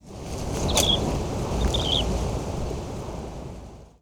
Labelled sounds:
Dunlin (Calidris alpina)
- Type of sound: call
- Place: Cassano All’Ionio, Province of Cosenza, Calabria, Italy
- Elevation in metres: 0
- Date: 2022-04-19 13:50